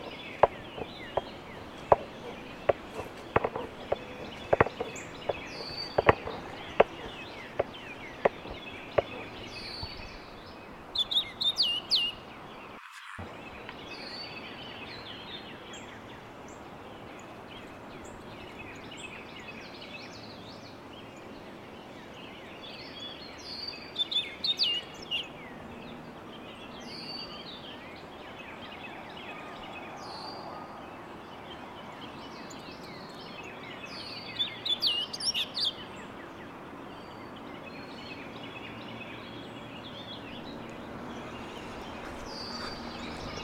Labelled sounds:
Orchard Oriole (Icterus spurius)
- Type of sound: song
- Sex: female
- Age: adult
- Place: Font Hill Wetland Park (near Ellicott City), Howard County, Maryland, United States
- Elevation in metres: 110
- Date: 2020-05-04 06:30
- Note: The recording was modified to remove human voices after the female orchard oriole song that was noting where in the recording they were singing, the recording was also cut to be shorter to include the main part where the female could be heard singing. The recording was taken in Font Hill Wetland Park in Ellicott City, MD. The female was sighted during the recording. The female's song can be heard at 0:10, 0:23, and 0:33